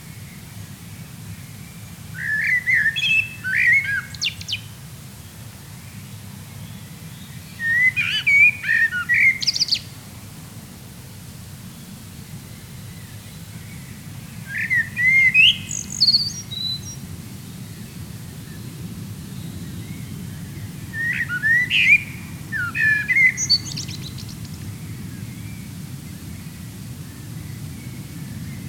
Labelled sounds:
Common Blackbird (Turdus merula)
- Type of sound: song